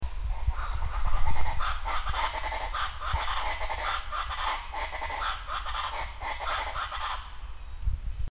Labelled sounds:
Colombian Chachalaca (Ortalis columbiana)
- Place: El canon del Rio Claro, Antioquia, Colombia
- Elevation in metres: 600
- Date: 2008-02-05 08:40
- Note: Heard regularly; this should be Columbiana